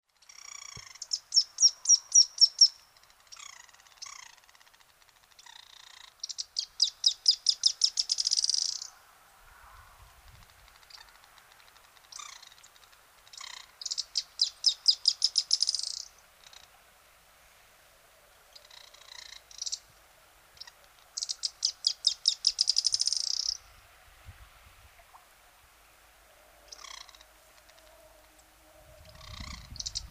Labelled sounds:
Straight-billed Reedhaunter (Limnoctites rectirostris)
- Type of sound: song
- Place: Água Doce, Água Doce, Santa Catarina, Brazil
- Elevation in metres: 1200
- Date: 2015-07-21 19:00